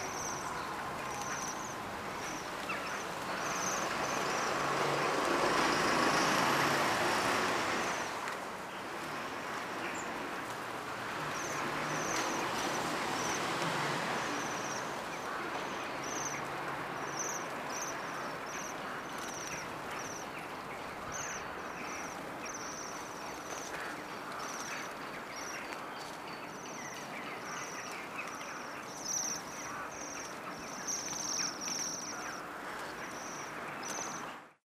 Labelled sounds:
Bohemian Waxwing (Bombycilla garrulus)
- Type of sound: call